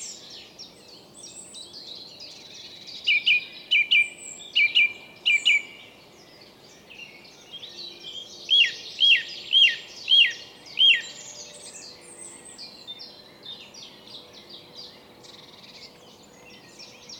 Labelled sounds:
Song Thrush (Turdus philomelos)
- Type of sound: song